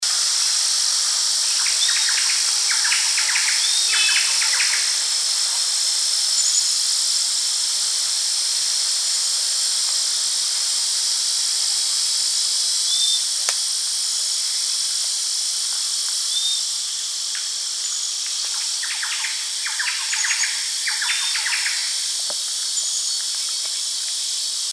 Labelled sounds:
Thrush-like Wren (Campylorhynchus turdinus)
- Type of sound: song
- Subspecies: turdinus
- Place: Brazil W of Ipiau, Bahia, Brazil
- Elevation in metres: 160
- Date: 2013-01-27 11:00